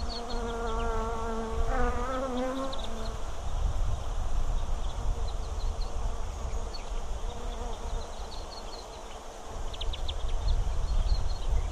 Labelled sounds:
Red Crossbill (Loxia curvirostra)